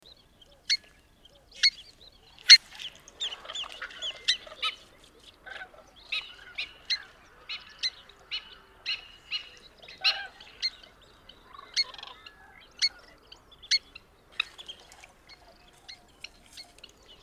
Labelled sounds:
Quailfinch (Ortygospiza atricollis)
- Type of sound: call
- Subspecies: fuscocrissa
- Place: Lake Chelekleka, Ethiopia
- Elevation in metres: 1900
- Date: 2015-01-11 08:30
- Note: calls from a pair of birds given as they were flushed off of a recently tilled agricultural plot near the lake